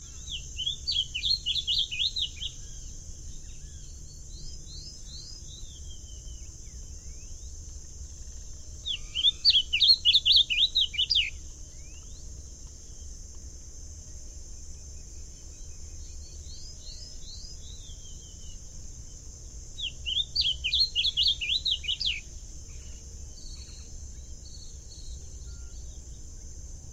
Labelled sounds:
Grey-crowned Yellowthroat (Geothlypis poliocephala)
- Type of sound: song
- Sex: male
- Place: Minatitlán, Minatitlán, Veracruz, Mexico
- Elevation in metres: 10
- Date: 2015-07-02 08:30